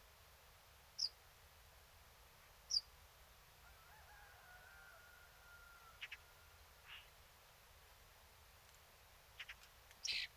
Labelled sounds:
Corn Bunting (Emberiza calandra)
- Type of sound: call